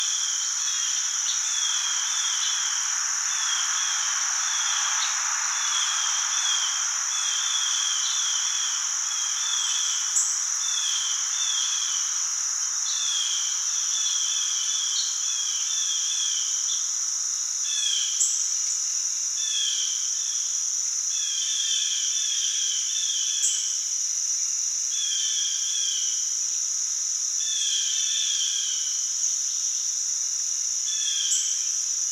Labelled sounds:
Blue Jay (Cyanocitta cristata)
- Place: Hendrix Habitat - Fairview, Williamson County, Tennessee, United States
- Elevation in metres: 260
- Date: 2020-09-04 07:00